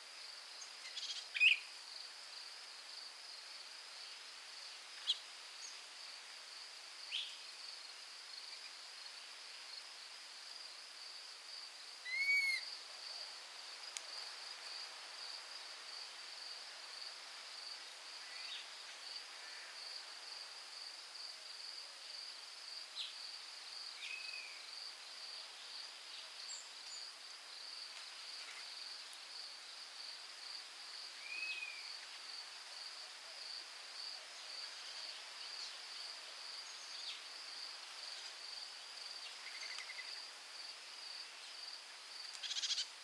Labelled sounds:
Dusky-capped Flycatcher (Myiarchus tuberculifer)
- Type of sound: call